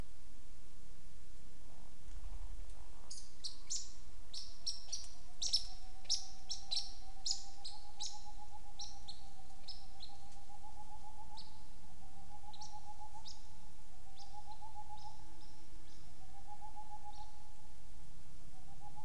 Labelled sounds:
Eurasian Woodcock (Scolopax rusticola)
- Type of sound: call
- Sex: male
- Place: Les Ponts-de-Martel, Le Locle, Neuchâtel, Switzerland
- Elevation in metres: 1200
- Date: 2017-05-24 04:30